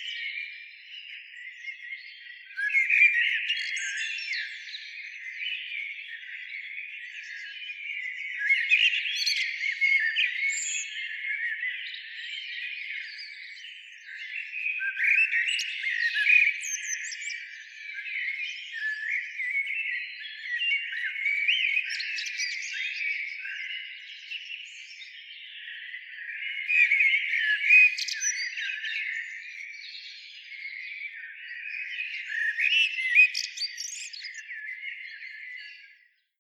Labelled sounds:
Common Blackbird (Turdus merula)
- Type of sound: song